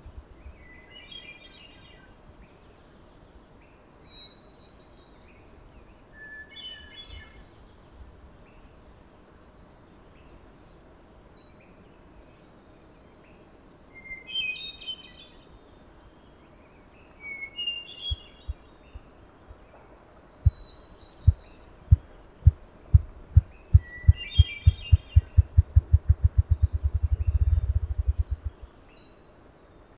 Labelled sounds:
Ruffed Grouse (Bonasa umbellus)
- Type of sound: drumming